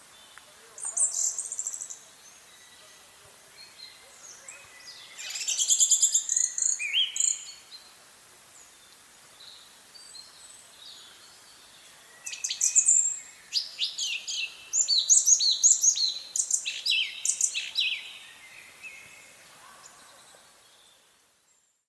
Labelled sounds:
Song Thrush (Turdus philomelos)
- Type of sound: song